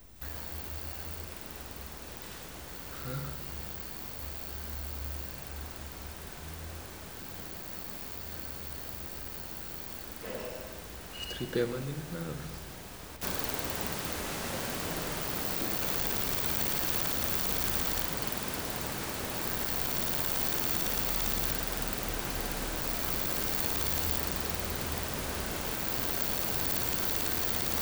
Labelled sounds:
Eurasian meadow katydid (Conocephalus dorsalis)
- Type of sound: calling song
- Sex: male
- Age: adult
- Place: Rheinland-Pfalz, Rodenbacher Bruch, Germany
- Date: 1980-08-18
- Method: studio recording
- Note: Filename: codo8003_125.wav; light: position-detection lamp; tape no.: R80-5; oder CH0952